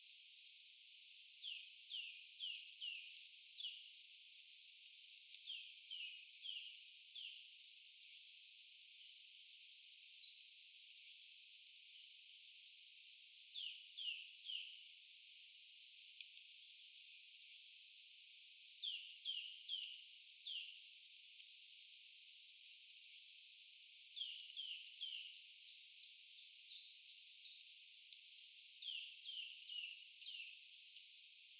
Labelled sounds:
Eurasian Nuthatch (Sitta europaea)
- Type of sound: call
- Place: Latrille, Pyrénées-Atlantiques, Aquitaine, France
- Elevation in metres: 200
- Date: 2023-03-27 11:30